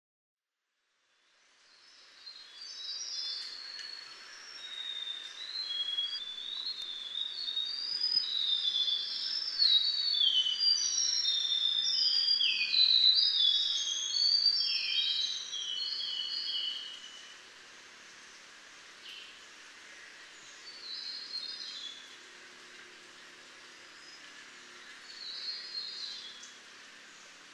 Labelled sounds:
White-browed Shortwing (Brachypteryx montana)
- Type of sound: song
- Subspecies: erythrogyna
- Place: Mount Kinabalu lower slopes, Bukit Ular trail, Sabah, Borneo, Malaysia
- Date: 2017-02-05 07:15